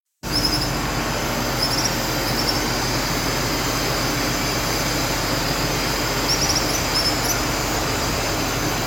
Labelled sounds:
Tropical Kingbird (Tyrannus melancholicus)
- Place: Panama Canal - Agua Clara Locks, Middle Cambers, Panama
- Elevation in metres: 40
- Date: 2023-09-04 10:30